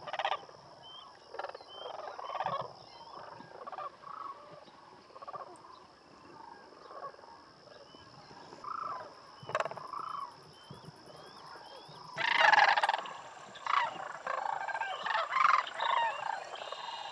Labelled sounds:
Sandhill Crane (Antigone canadensis)
- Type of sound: call